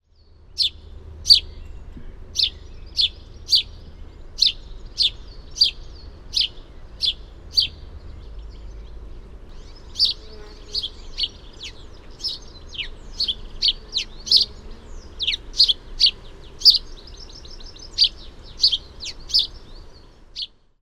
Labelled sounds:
House Sparrow (Passer domesticus)
- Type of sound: song
- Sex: male
- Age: adult
- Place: Bergaholm, Salem Municipality, Stockholms län, Sweden
- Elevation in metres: 30
- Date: 2020-05-29 12:30